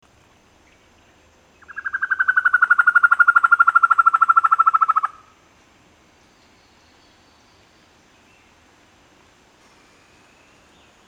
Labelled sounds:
Masked Antpitta (Hylopezus auricularis)
- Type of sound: song
- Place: Puerto Hamburgo, Riberalta, Beni, Bolivia
- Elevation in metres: 130
- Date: 2013-08-29 08:00
- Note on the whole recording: natural vocalization; song from a different individual than in XC146786 and XC146787. While singing the bird was perched about 1m off the ground in dense secondary forest with lots of vines and heliconias in the understory